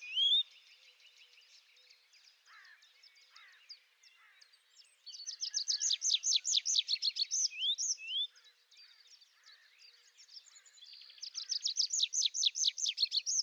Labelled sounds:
Tree Pipit (Anthus trivialis)
- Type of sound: song